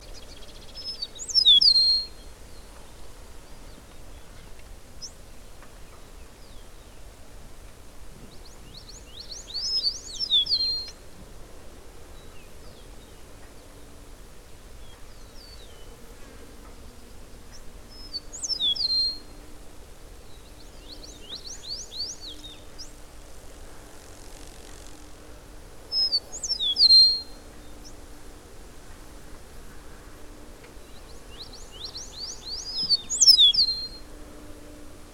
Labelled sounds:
Eastern Meadowlark (Sturnella magna)
- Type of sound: song
- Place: Tampico area, Vera Cruz, Mexico
- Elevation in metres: 0
- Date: 2000-06-08 12:00
- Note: ID certainty 100%. (Archiv. tape 105 side A track 26 seq. A)